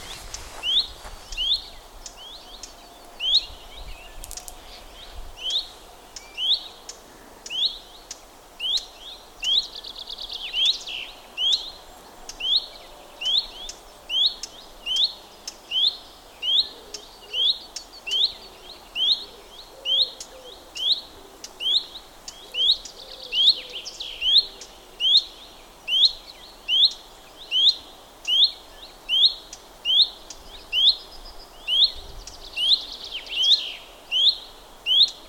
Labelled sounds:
Common Chiffchaff (Phylloscopus collybita)
- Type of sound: call
- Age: adult
- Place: Ploumagoar, Côtes-d'Armor, Bretagne, France
- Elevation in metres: 140
- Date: 2020-07-17 10:00